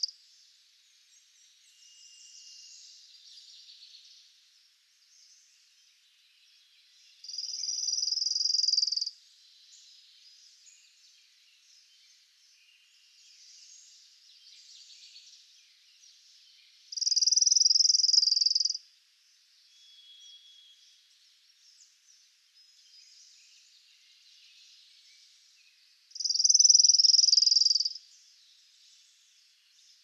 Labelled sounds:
Orange-crowned Warbler (Leiothlypis celata)
- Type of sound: song